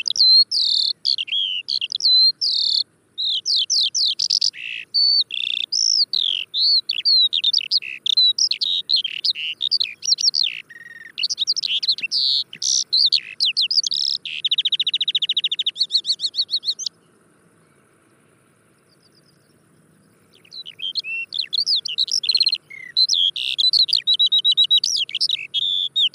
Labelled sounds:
Eurasian Skylark (Alauda arvensis)
- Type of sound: song